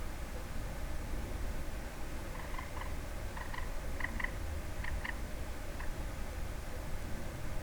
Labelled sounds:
Common Moorhen (Gallinula chloropus)
- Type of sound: nocturnal flight call
- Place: Lasseubetat, Pyrénées-Atlantiques, Nouvelle-Aquitaine, France
- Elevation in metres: 300
- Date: 2021-02-19 02:00